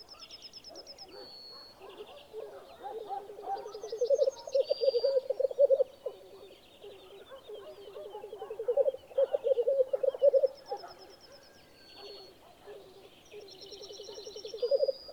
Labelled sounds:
Black Grouse (Lyrurus tetrix)
- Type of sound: song